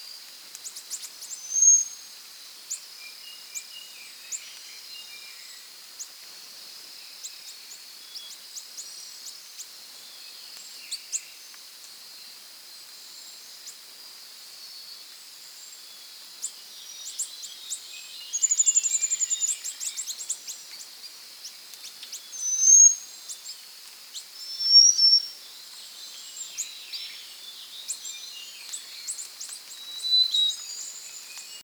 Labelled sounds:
Mindanao White-eye (Heleia goodfellowi)
- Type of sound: call